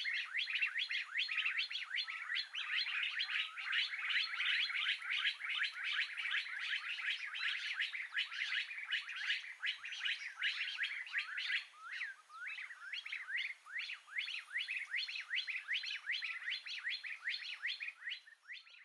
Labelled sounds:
Stone Partridge (Ptilopachus petrosus)
- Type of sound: song